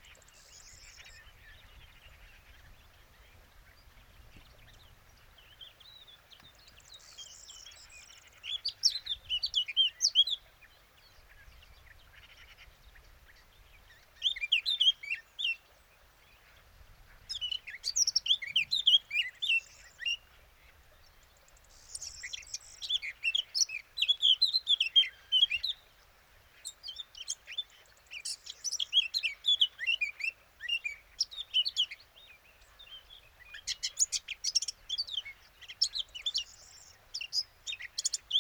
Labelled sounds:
Eurasian Blackcap (Sylvia atricapilla)
- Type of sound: song